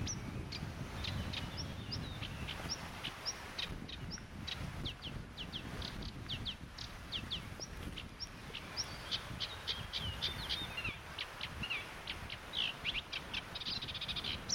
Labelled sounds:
Eurasian Reed Warbler (Acrocephalus scirpaceus)
- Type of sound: song